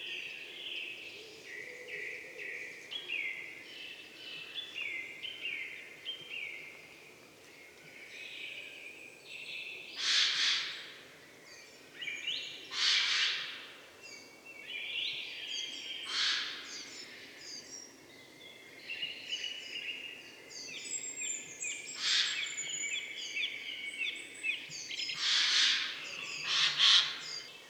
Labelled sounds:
Hazel Grouse (Tetrastes bonasia)
- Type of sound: song